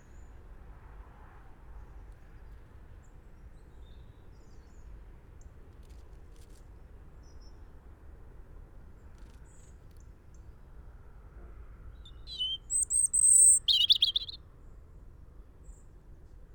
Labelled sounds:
European Robin (Erithacus rubecula)
- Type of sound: song